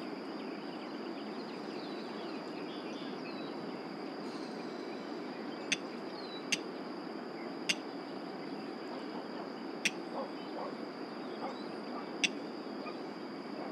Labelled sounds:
Clapper Rail (Rallus crepitans)
- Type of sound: song